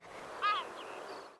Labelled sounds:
Lesser Black-backed Gull (Larus fuscus)
- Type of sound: flight call
- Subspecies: fuscus
- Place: Reola, Kambja Parish, Tartu maakond, Estonia
- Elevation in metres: 30
- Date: 2021-04-27 09:30
- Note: Ad bird. HPF NR